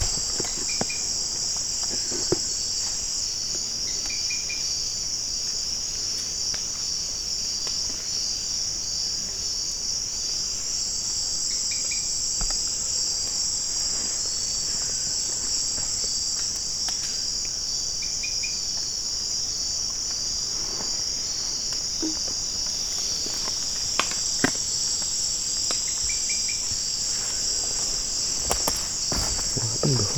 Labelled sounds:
Pelzeln's Tody-Tyrant (Hemitriccus inornatus)
- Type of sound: song
- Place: Brazil
- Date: 2009-04-17